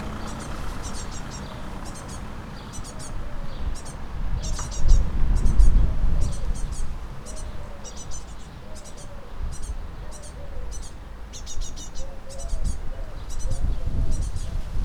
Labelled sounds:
Great Tit (Parus major)